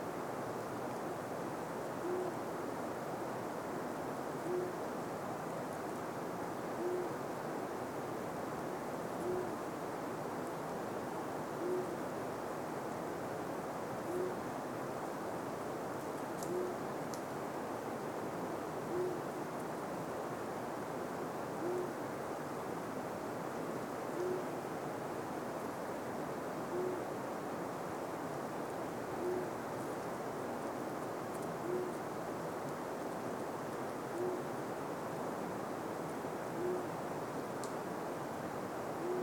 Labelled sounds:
Long-eared Owl (Asio otus)
- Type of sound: song